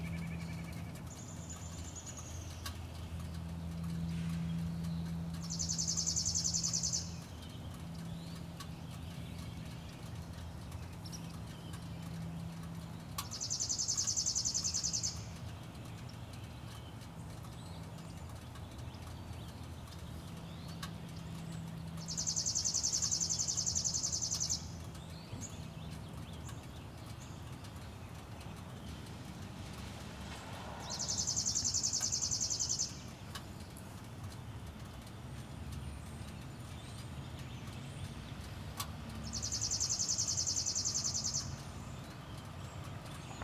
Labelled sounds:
Chipping Sparrow (Spizella passerina)
- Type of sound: song